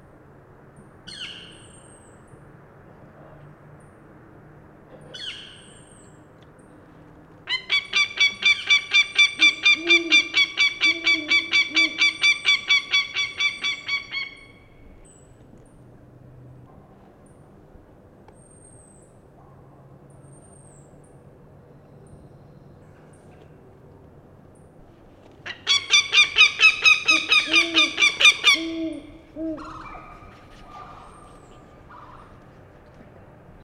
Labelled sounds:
Northern Goshawk (Accipiter gentilis)
- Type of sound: call